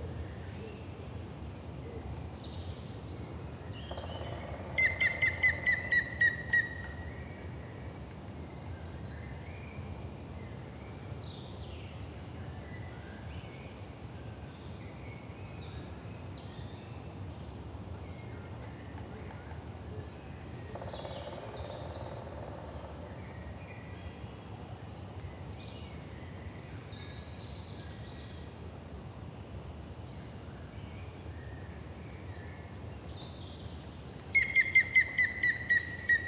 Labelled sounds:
Grey-headed Woodpecker (Picus canus)
- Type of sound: song